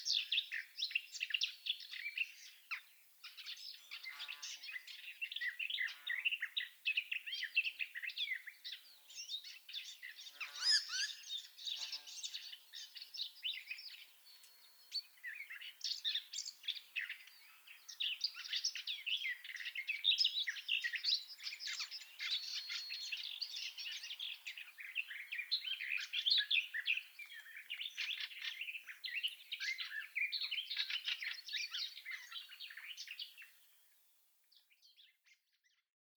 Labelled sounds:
Garden Warbler (Sylvia borin)
- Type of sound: song